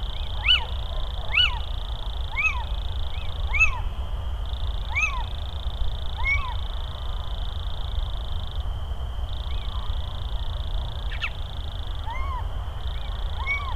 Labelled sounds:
Little Owl (Athene noctua)
- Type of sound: call